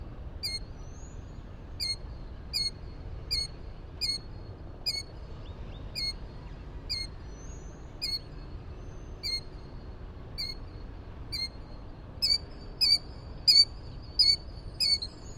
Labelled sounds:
Killdeer (Charadrius vociferus)
- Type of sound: alarm call
- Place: PArque bicentenario Ciudad de Mexico, Mexico
- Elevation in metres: 2300
- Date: 2016-06-21 08:00
- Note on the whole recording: Wildtronics mono Amplified. DR 05 Two differents calls, probably close to its nest. Brokien wing behaviour, and I saw the young several weeks ago, so probably second brood